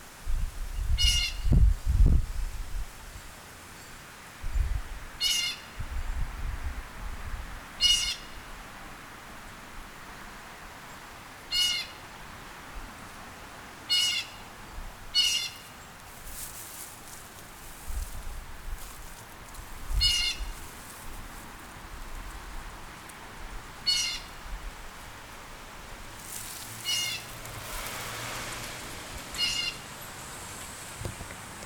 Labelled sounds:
Blue Jay (Cyanocitta cristata)
- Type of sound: call